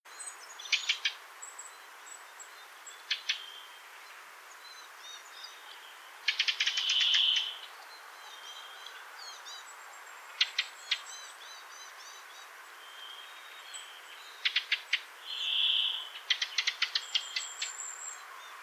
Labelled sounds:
Ring Ouzel (Turdus torquatus)
- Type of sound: alarm call
- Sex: female
- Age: adult
- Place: Lierne, Trøndelag, Norway
- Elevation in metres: 500
- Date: 2020-06-09 12:40